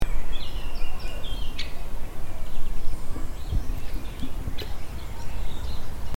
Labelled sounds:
Great Spotted Woodpecker (Dendrocopos major)
- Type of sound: song
- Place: Göttingen (Bovenden), Niedersachsen, Germany
- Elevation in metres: 160
- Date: 2018-04-08 16:30
- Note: Same male as XC412660